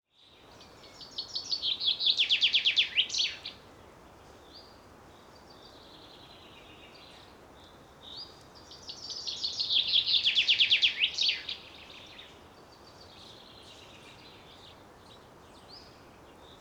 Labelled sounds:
Common Chaffinch (Fringilla coelebs)
- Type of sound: song
- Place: Kolochava, Mizhhirs'kyi district, Zakarpattia Oblast, Ukraine
- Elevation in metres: 1300
- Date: 2023-05-10 19:10